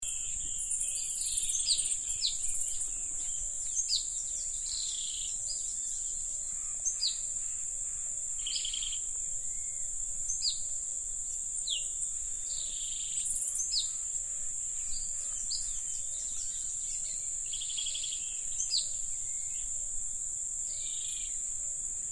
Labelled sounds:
Thick-billed Euphonia (Euphonia laniirostris)
- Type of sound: song
- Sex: male
- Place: Puerto Libertador, Córdoba, Colombia
- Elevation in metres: 90
- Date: 2016-12-02 06:15